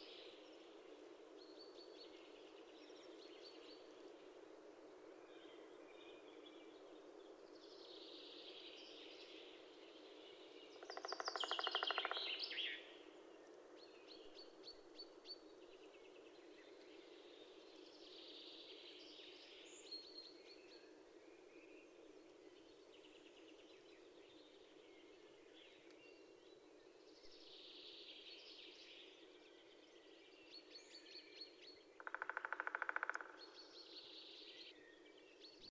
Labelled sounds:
Eurasian Three-toed Woodpecker (Picoides tridactylus)
- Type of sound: drumming